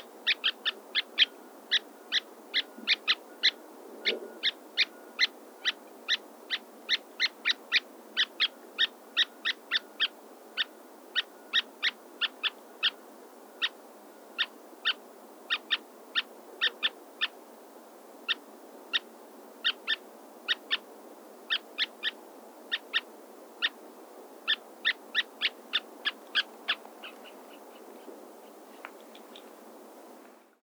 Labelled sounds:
Crag Chilia (Ochetorhynchus melanurus)
- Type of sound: call